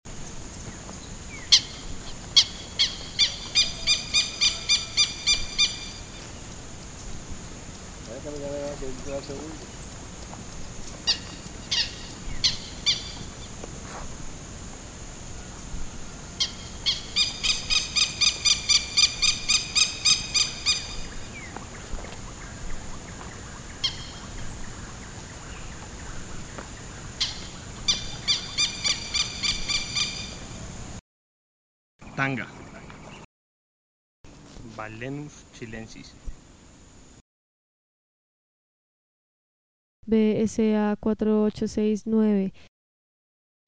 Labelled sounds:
Southern Lapwing (Vanellus chilensis)
- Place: SFF Los Colorados, Colombia
- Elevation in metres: 300
- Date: 1996-01-08